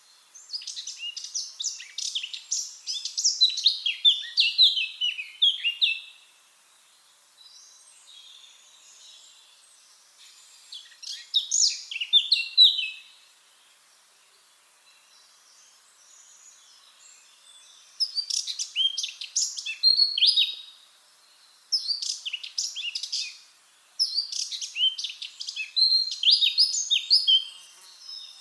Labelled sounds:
Eurasian Blackcap (Sylvia atricapilla)
- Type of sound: song
- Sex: male
- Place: Estuário do Âncora, Caminha, Viana do Castelo, Portugal
- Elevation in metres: 0
- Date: 2022-07-09 09:02